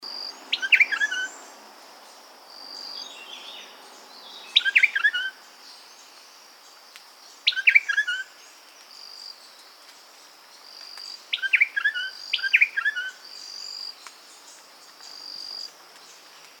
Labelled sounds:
White-bellied Wren (Uropsila leucogastra)
- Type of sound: song
- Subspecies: musica
- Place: Reserva de la Biosfera Selva el Ocote, Chiapas, Mexico
- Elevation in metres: 830
- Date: 2009-03-17 09:16